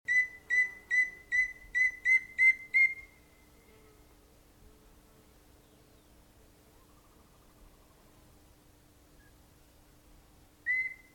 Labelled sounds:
Chestnut-naped Antpitta (Grallaria nuchalis)
- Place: La Cristalina, Colombia
- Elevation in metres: 3100
- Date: 2002-02-21